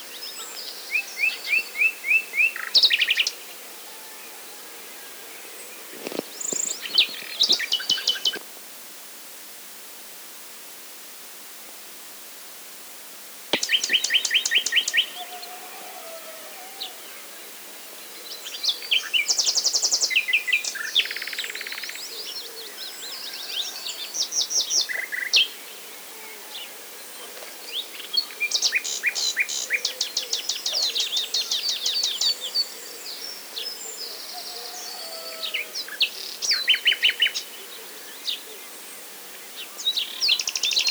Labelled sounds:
Common Nightingale (Luscinia megarhynchos)
- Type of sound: song